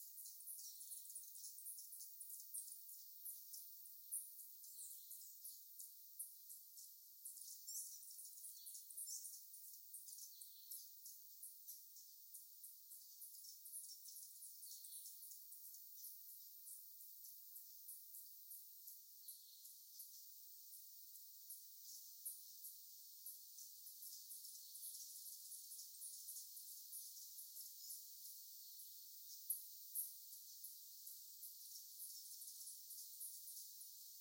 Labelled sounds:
Purple-crowned Fairy (Heliothryx barroti)
- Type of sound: song
- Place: Gamboa Woodlot, Panama
- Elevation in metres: 20
- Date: 2021-03-23 03:30